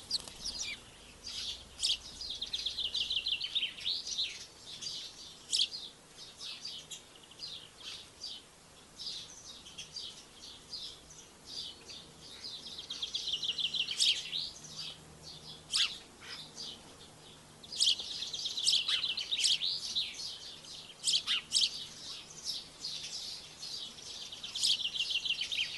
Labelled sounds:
House Sparrow (Passer domesticus)